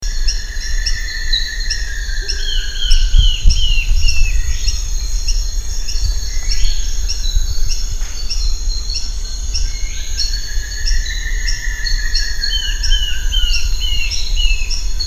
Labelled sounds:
Dusky-capped Woodcreeper (Lepidocolaptes fuscicapillus)
- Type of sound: song
- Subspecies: fuscicapillus
- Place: Floresta Estadual Rio Preto-Jacundá, Machadinho d'Oeste, Rondônia, Brazil
- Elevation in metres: 80
- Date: 2013-09-27 05:48